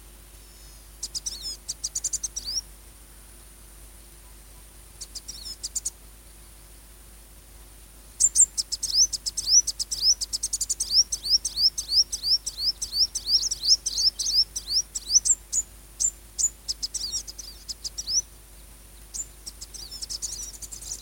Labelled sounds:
Purple-rumped Sunbird (Leptocoma zeylonica)